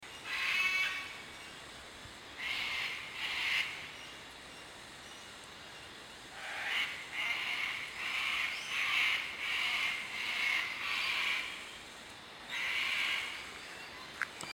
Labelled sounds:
Sulphur-crested Cockatoo (Cacatua galerita)
- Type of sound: call
- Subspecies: galerita
- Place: West Pymble, New South Wales, Australia
- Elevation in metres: 50
- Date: 2012-01-09 09:00
- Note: One or two birds calling from high in a tree